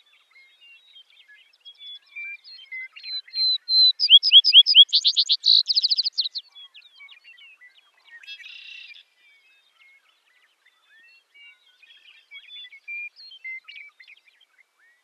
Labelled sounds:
Vesper Sparrow (Pooecetes gramineus)
- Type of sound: song